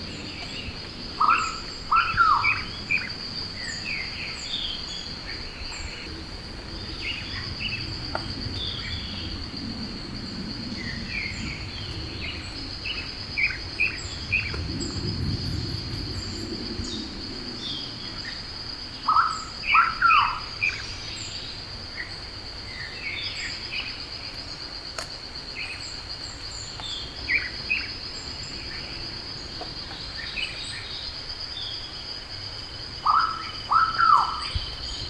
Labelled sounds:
Hooded Berryeater (Carpornis cucullata)
- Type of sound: song
- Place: Paraty, Rio de Janeiro, Brazil
- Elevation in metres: 1100
- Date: 2016-12-19 07:00